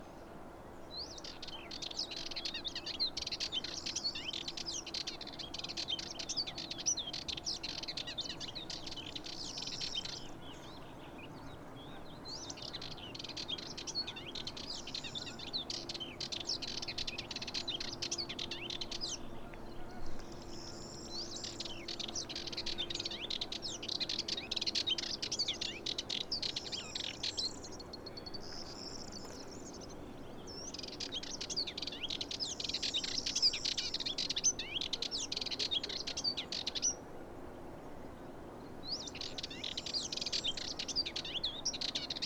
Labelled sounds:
Sardinian Warbler (Curruca melanocephala)
- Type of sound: song
- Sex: male
- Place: Comarca de Antequera (near Fuente de Piedra), Málaga, Andalucía, Spain
- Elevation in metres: 420
- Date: 2015-04-23 09:30